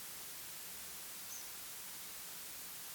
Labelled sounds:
Tree Pipit (Anthus trivialis)
- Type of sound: flight call
- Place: Amersfoort, Amersfoort, Utrecht, Netherlands
- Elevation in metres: 30
- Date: 2019-08-07 02:24
- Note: any idea? on night recording in the garden